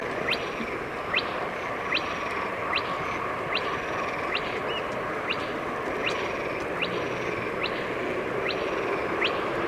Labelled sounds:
Spotted Crake (Porzana porzana)
- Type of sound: call
- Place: Bemmel, Lingewaard, Gelderland, Netherlands
- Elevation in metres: 10
- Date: 2018-06-01 00:05